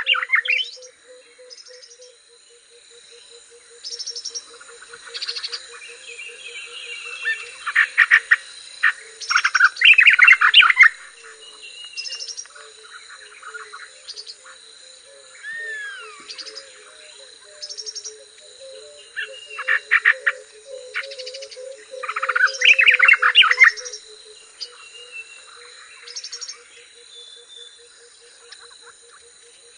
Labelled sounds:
Little Greenbul (Eurillas virens)
- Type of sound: song